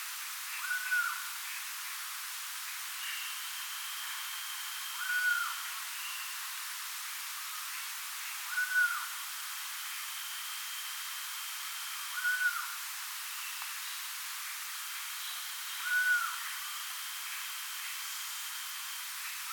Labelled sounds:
Bar-tailed Trogon (Apaloderma vittatum)
- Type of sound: call
- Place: Dibililo camp, Mafwemiro forest, Mpwapwa, Dodoma Region, Tanzania
- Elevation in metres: 1972
- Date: 2019-06-03 18:16